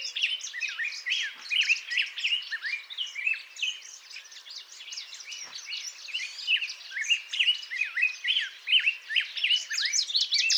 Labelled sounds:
Black-headed Grosbeak (Pheucticus melanocephalus)
- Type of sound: song